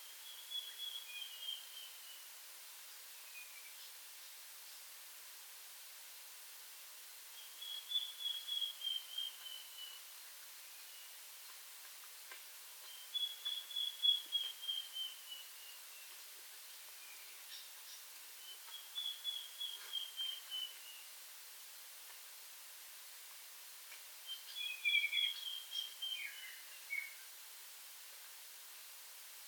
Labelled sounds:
Black-faced Antbird (Myrmoborus myotherinus)
- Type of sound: song